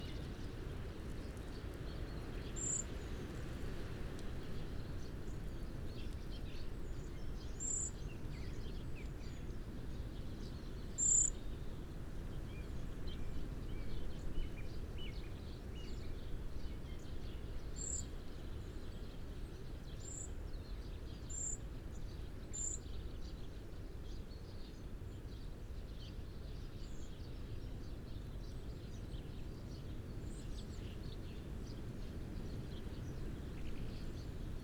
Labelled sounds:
Eurasian Treecreeper (Certhia familiaris)
- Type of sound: call
- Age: adult
- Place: Ryedale District, (near West Lutton), North Yorkshire, England, United Kingdom
- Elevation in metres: 100
- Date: 2021-02-17 07:41
- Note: Treecreeper call ... dpa 4060s in parabolic to MixPre3 ... not edited ... background noise